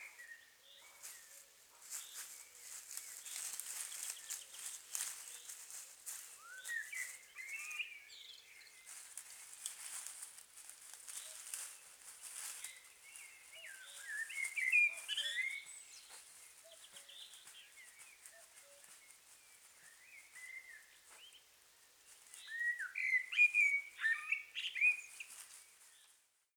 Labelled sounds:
Common Blackbird (Turdus merula)
- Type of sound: song